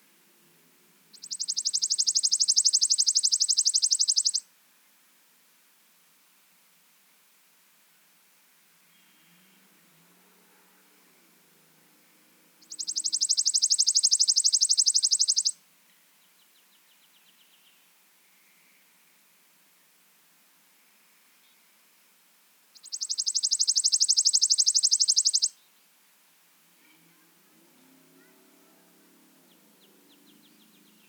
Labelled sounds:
Chipping Sparrow (Spizella passerina)
- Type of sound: song